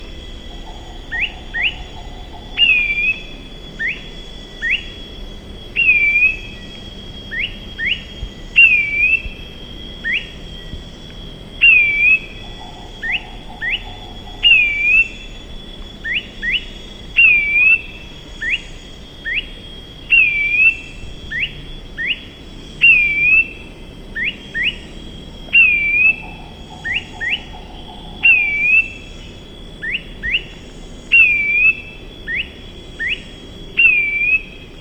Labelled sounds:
Streaked Wren-Babbler (Gypsophila brevicaudata)
- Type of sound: song
- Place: Ban Nai Chong 'pylon line forest', Thailand
- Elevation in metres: 80
- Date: 1990-05-04